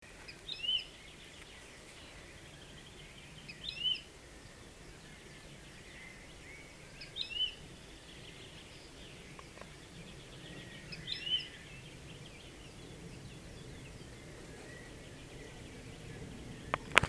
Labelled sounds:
Woodlark (Lullula arborea)
- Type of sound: call
- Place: Merishausen, Schaffhausen, Schaffhausen, Switzerland
- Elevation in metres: 800
- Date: 2018-06-22 05:00